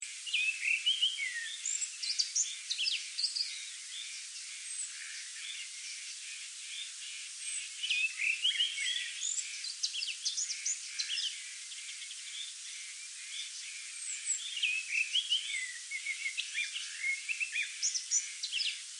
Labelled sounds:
Abyssinian Thrush (Turdus abyssinicus)
- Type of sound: song
- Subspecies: nyikae
- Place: Luwalo-area, Ndundulu forest, Udzungwa Mts., Tanzania
- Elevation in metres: 1880
- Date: 2007-02-23 06:35
- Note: Song complex and typical. The file name states this is a olive thrush - well since the taxonomy have moved the subspecies to another species – the T. abyssinicus